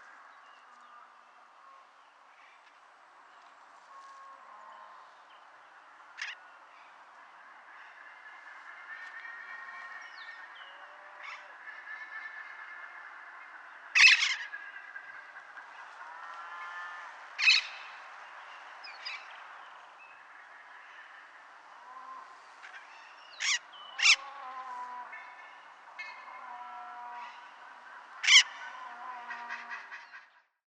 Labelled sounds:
Slender-billed Parakeet (Enicognathus leptorhynchus)
- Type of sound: call